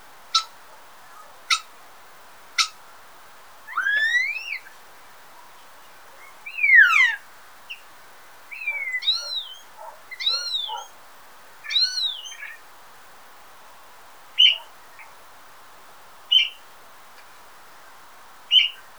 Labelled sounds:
Common Starling (Sturnus vulgaris)
- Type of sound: imitation, song
- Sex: male
- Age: adult
- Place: Ireland (near Rush), Fingal, County Dublin, Ireland
- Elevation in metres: 20
- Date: 2024-04-20 05:30
- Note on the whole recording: Includes Blue Tit, Buzzard, Budgerigar, Chaffinch, Great Tit, Hooded Crow, House Sparrow, Jackdaw, Lapwing, Moorhen, Oystercatcher, Rook, Song Thrush, Swallow, Pied Wagtail, child, cat, alarm, dog